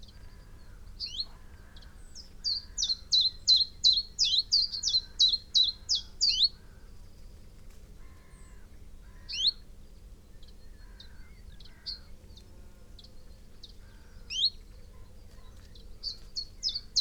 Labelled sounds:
Common Chiffchaff (Phylloscopus collybita)